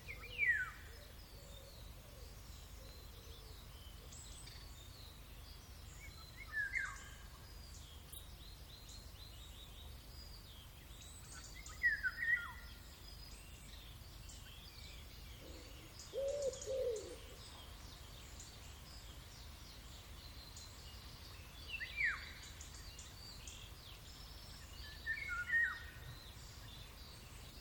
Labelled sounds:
Eurasian Golden Oriole (Oriolus oriolus)